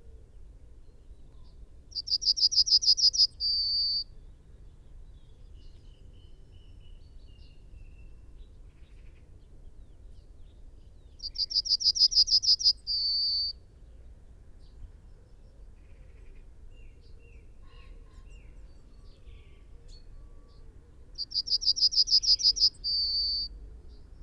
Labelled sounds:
Yellowhammer (Emberiza citrinella)
- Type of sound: song